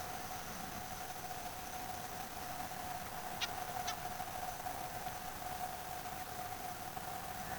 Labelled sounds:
Jack Snipe (Lymnocryptes minimus)
- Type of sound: flight call
- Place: Tacumshin Lake (East End), County Wexford, Ireland
- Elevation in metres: 0
- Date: 2023-12-04 05:30